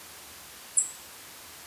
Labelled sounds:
Song Thrush (Turdus philomelos)
- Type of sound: nocturnal flight call
- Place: Urbanização Mato Santo Espírito, Tavira, Faro, Portugal
- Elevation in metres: 30
- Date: 2020-10-25 03:33